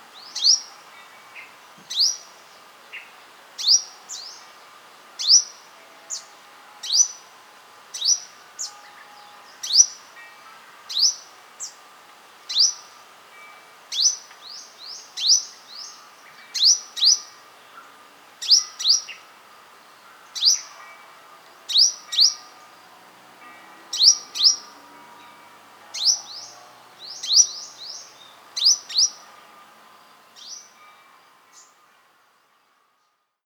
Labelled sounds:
Brown-throated Sunbird (Anthreptes malacensis)
- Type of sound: song